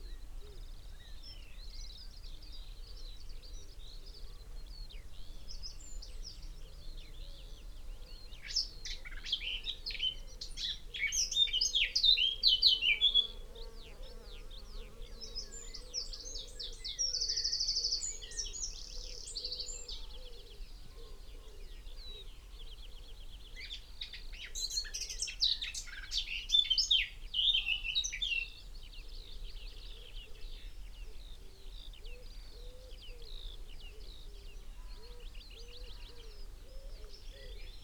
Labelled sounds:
Eurasian Blackcap (Sylvia atricapilla)
- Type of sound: song